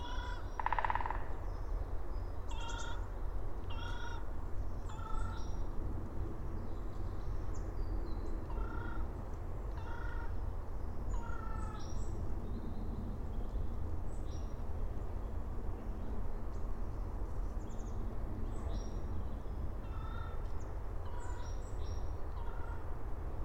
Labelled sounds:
Great Spotted Woodpecker (Dendrocopos major)
- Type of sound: drumming